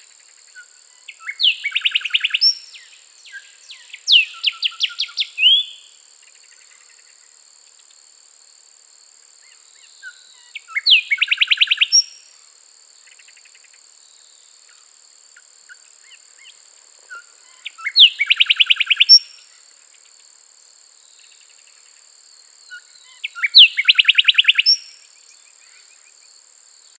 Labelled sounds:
Sinaloa Wren (Thryophilus sinaloa)
- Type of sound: song